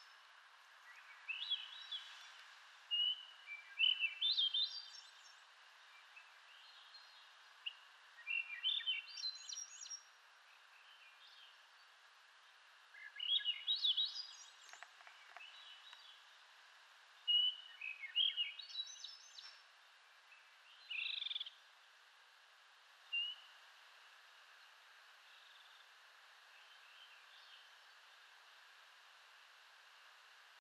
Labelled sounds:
Swainson's Thrush (Catharus ustulatus)